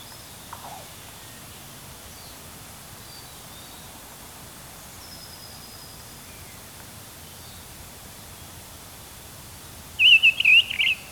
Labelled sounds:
Mistle Thrush (Turdus viscivorus)
- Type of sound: song